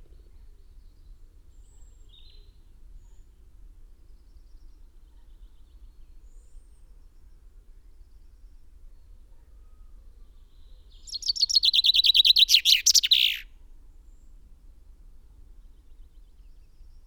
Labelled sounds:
Common Chaffinch (Fringilla coelebs)
- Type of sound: song